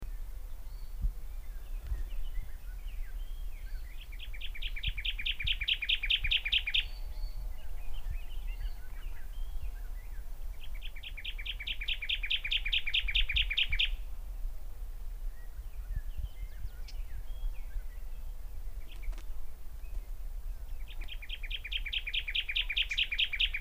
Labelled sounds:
Bangwa Forest Warbler (Bradypterus bangwaensis)
- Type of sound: song
- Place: Ngo-Ketunjia, Northwest, Cameroon
- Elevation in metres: 2462
- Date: 2012-11-19 18:00
- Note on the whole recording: Original recording. Bird sang from shrub